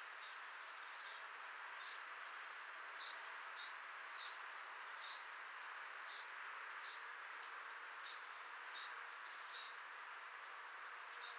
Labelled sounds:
Common Cuckoo (Cuculus canorus)
- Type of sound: begging call